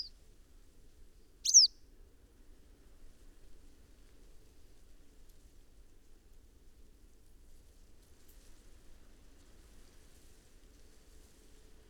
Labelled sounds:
Western Yellow Wagtail (Motacilla flava)